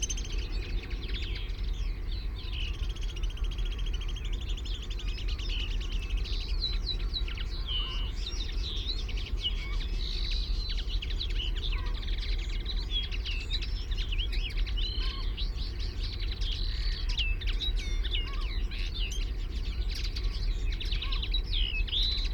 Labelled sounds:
Common Linnet (Linaria cannabina)
- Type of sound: call, flight call, song
- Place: Suffolk Coastal District, Suffolk, England, United Kingdom
- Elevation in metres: 0
- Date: 2005-04-29 07:37